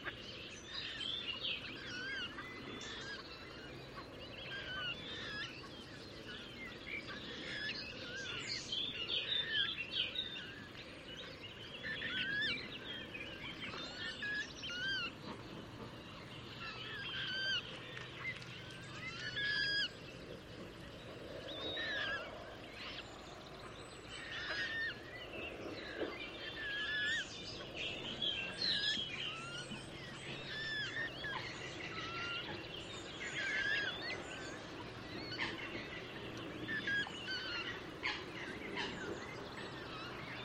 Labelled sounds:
Eurasian Coot (Fulica atra)
- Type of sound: call